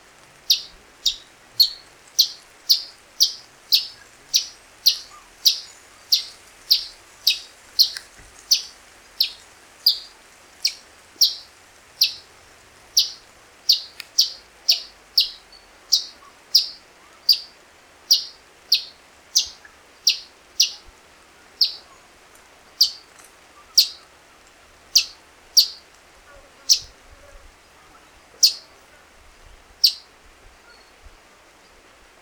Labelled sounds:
Eastern Bonelli's Warbler (Phylloscopus orientalis)
- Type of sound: call